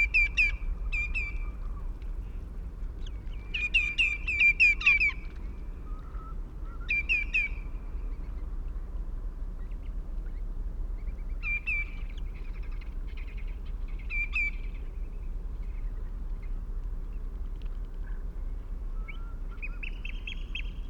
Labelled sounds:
Common Greenshank (Tringa nebularia)
- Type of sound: call